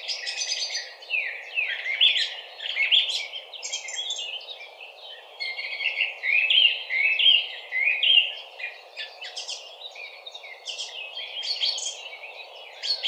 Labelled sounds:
Song Thrush (Turdus philomelos)
- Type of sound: song